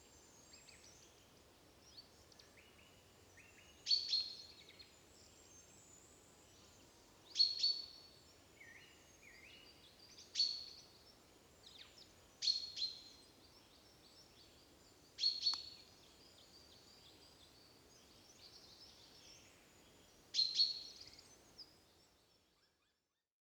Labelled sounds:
Common Chaffinch (Fringilla coelebs)
- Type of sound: call